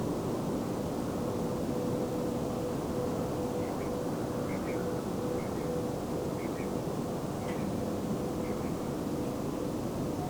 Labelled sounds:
Common Quail (Coturnix coturnix)
- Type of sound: nocturnal flight call
- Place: Moeskroen, Henegouwen, Waals Gewest, Belgium
- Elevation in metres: 30
- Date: 2020-05-05 23:24